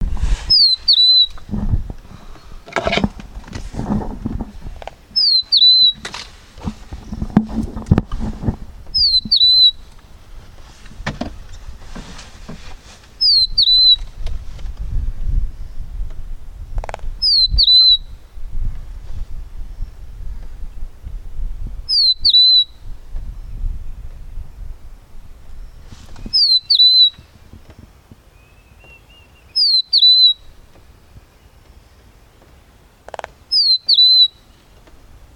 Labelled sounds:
Rufous-naped Lark (Mirafra africana)
- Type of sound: call
- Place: Helderfontein grassland, near Rusfontein dam, Free State, South Africa
- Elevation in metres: 1400
- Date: 2022-02-26 09:00